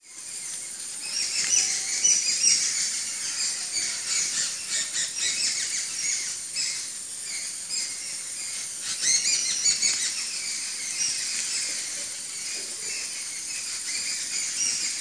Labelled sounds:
Jungle Babbler (Argya striata)
- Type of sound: call
- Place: Aluva, Ernakulam, Kerala, India
- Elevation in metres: 10
- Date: 2015-09-09 18:00